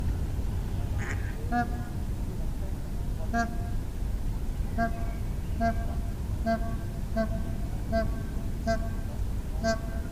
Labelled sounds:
Bar-headed Goose (Anser indicus)
- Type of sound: call
- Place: 's-Gravenzande, Westland, Zuid-Holland, Netherlands
- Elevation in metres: 0
- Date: 2021-06-11 22:28